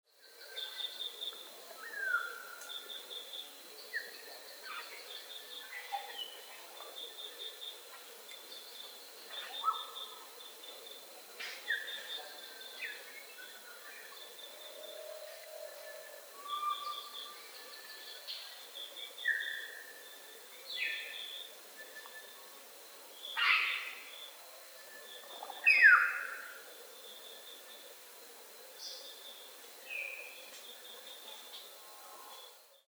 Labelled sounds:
Grey Parrot (Psittacus erithacus)
- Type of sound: call, flight call
- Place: Kanyanchu, Kibale Forest, Uganda
- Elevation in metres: 1400
- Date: 2015-03-05 07:18
- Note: One individual calling before flying away (see XC263041). Habitat: primary evergreen forest